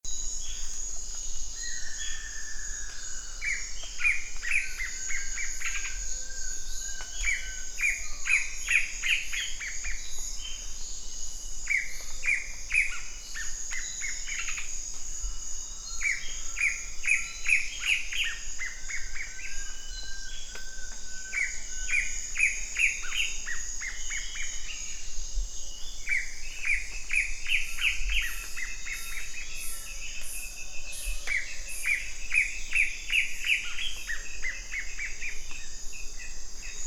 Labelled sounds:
Black Antbird (Cercomacroides serva)
- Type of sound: song
- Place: Tarapacá, Amazonas Department, Colombia
- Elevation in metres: 100
- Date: 2019-11-13 08:30